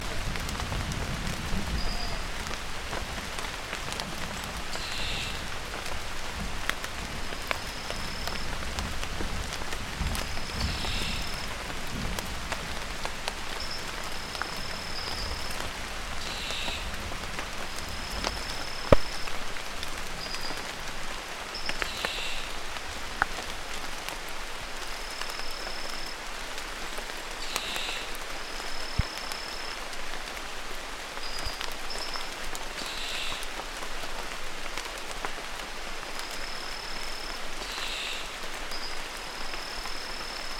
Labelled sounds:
Willard's Sooty Boubou (Laniarius willardi)
- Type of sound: call
- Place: Bwindi-Impenetrable National Park, Buhoma, Uganda
- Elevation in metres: 1600
- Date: 2012-05-03
- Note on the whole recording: First published recordings of this recently described species. Response to playback of its own song. Two birds present. Recorded during thunderstorm, so rain and thunder can be heard. Same individuals as XC103127